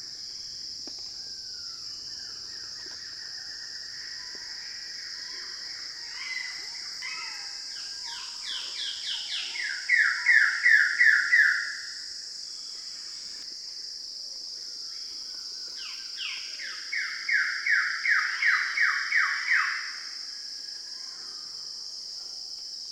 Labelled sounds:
Wilson's Bird-of-paradise (Diphyllodes respublica)
- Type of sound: song